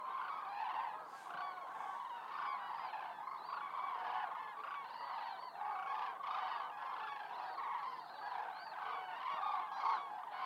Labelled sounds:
Common Crane (Grus grus)
- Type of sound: call, flight call
- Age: adult, juvenile
- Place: Poleski NP, Gmina Urszulin, Włodawa County, Lublin Voivodeship, Poland
- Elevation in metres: 170
- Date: 2022-09-18 19:30
- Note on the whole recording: roost and birds in flight